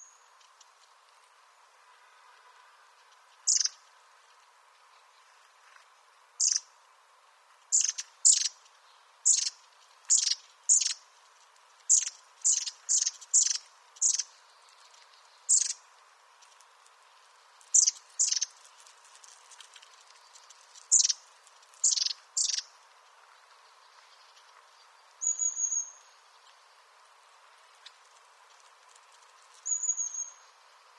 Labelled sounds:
Long-tailed Tit (Aegithalos caudatus)
- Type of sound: call